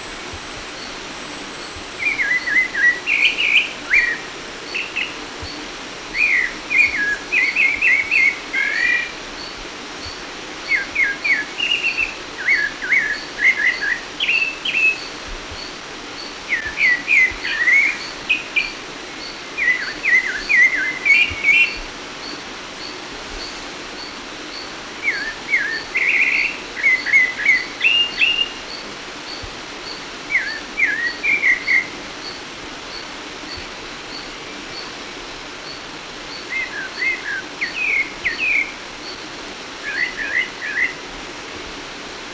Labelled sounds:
Pale-breasted Thrush (Turdus leucomelas)
- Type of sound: song